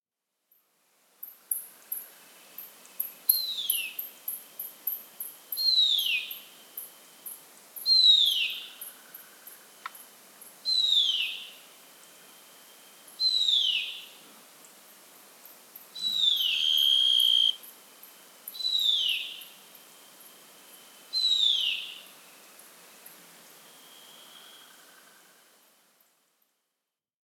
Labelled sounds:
Horsfield's Bronze Cuckoo (Chrysococcyx basalis)
- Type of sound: song
- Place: Mutawintji National Park, New South Wales, Australia
- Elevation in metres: 220
- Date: 2016-09-07 23:30
- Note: Calling at night